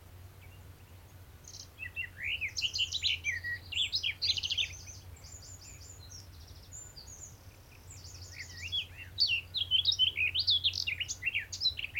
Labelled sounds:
Garden Warbler (Sylvia borin)
- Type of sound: song
- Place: Lixa do Alvão, Vila Pouca de Aguiar, Vila Real, Portugal
- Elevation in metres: 850
- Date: 2019-05-24 08:30